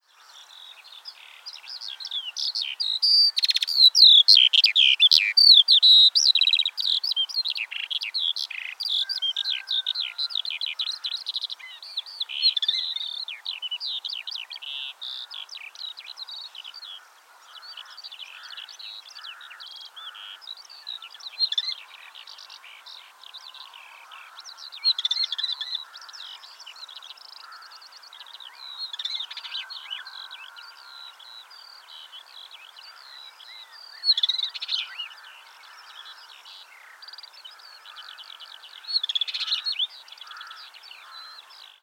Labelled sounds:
Eurasian Skylark (Alauda arvensis)
- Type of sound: song
- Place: Main-Taunus-Kreis (near Flörsheim am Main), Darmstadt, Hessen, Germany
- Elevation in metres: 110
- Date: 2021-05-08 06:00